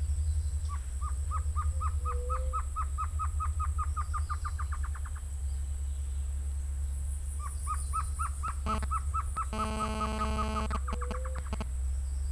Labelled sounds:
Great Antshrike (Taraba major)
- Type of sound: song